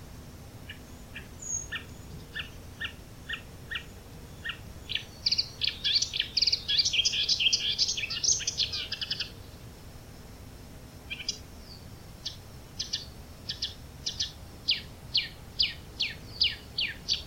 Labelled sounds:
Marsh Warbler (Acrocephalus palustris)
- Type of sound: song